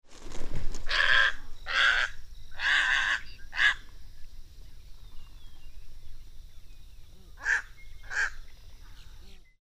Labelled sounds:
Little Blue Heron (Egretta caerulea)
- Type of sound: call
- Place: Ochopee, Collier County, Florida, United States
- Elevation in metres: 0
- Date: 2022-02-26 07:12